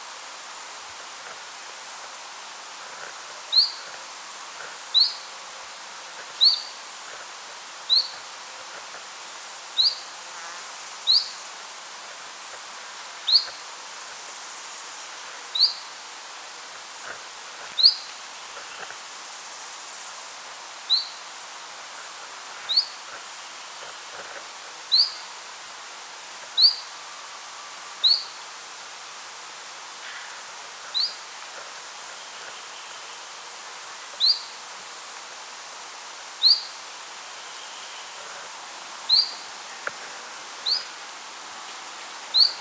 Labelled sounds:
Common Chiffchaff (Phylloscopus collybita)
- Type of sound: call